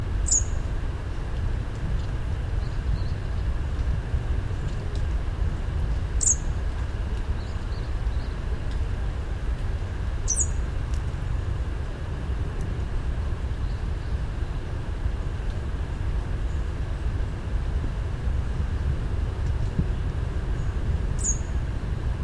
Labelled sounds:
Red Warbler (Cardellina rubra)
- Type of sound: call
- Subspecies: rubra
- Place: Mex DF entrance Desierto de los Leones, Mexico
- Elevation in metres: 2900
- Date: 2016-11-01 08:30